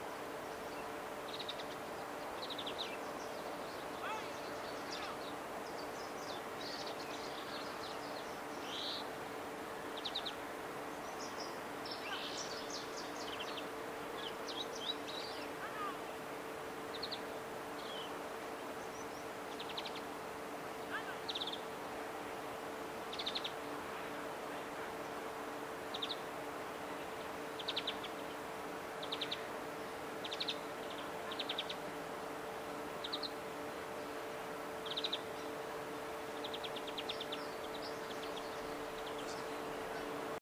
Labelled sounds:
European Greenfinch (Chloris chloris)
- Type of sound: subsong